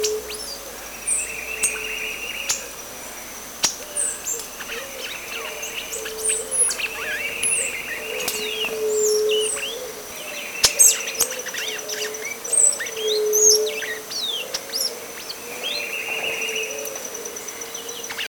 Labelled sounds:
Black-goggled Tanager (Trichothraupis melanops)